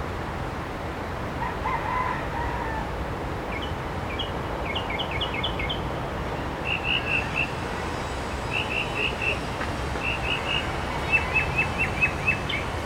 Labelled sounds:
Northern Mockingbird (Mimus polyglottos)
- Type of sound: song